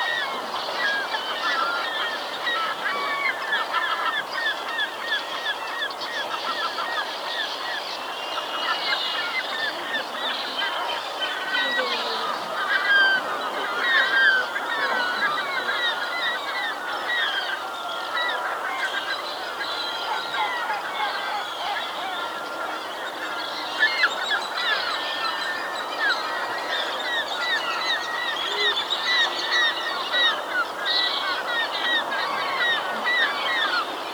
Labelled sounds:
Glaucous Gull (Larus hyperboreus)